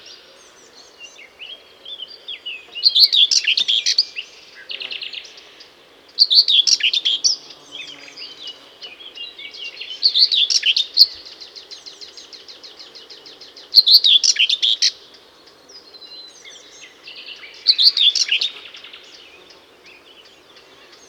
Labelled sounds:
Common Whitethroat (Curruca communis)